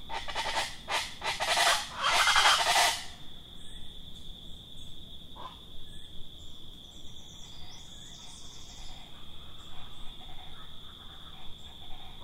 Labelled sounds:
Colombian Chachalaca (Ortalis columbiana)
- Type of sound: song